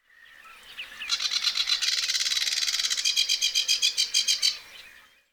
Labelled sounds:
Sedge Warbler (Acrocephalus schoenobaenus)
- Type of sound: song
- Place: Maldon District (near Tolleshunt D'Arcy), Essex, England, United Kingdom
- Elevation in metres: 10
- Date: 2014-06-23 07:00
- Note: Short song cut